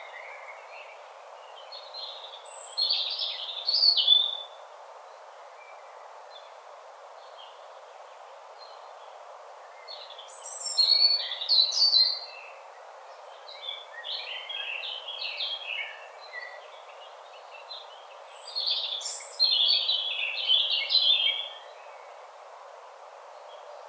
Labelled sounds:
European Robin (Erithacus rubecula)
- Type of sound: song